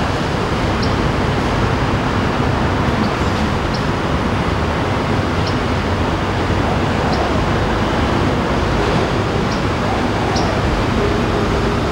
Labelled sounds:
Javan Munia (Lonchura leucogastroides)
- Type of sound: call